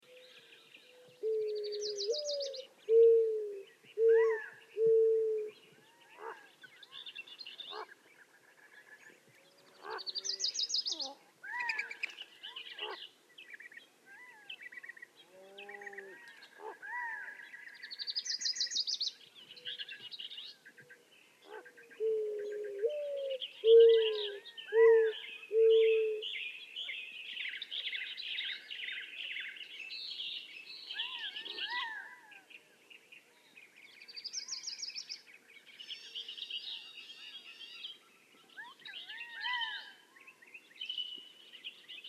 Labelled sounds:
Mourning Dove (Zenaida macroura)
- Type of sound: song
- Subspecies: marginella
- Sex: male
- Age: adult
- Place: Carlisle Canyon, Grant County, New Mexico, United States
- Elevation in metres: 1400
- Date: 2018-06-01 05:32
- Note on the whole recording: from a semi-exposed perch 4 m up on an ash tree